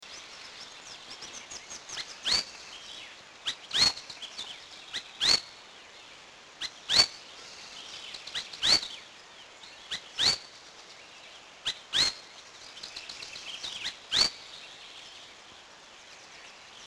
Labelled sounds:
Azara's Spinetail (Synallaxis azarae)
- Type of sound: song
- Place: Bosque Berlín, Bagua Grande, Utcubamba, Amazonas Region, Peru
- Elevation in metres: 2300
- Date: 2008-05-10 06:00